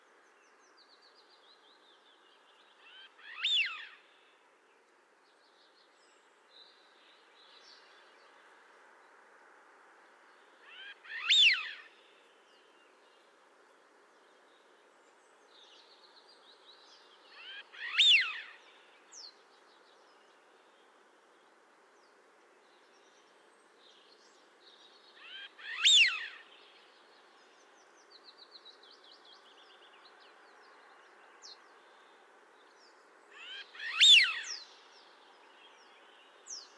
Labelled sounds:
Eurasian Wigeon (Mareca penelope)
- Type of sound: call
- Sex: male
- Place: Porsanger, Finnmark, Norway
- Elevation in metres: 70
- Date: 2007-05-23 05:30